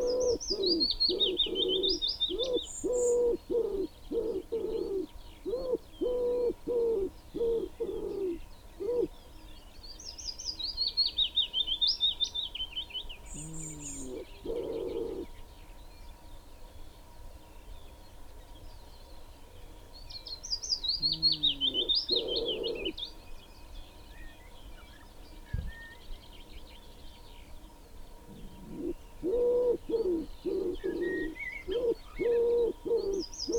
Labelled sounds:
Willow Warbler (Phylloscopus trochilus)
- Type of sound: song